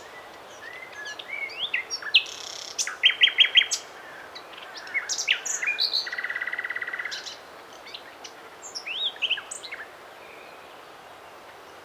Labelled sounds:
Common Nightingale (Luscinia megarhynchos)
- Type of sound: song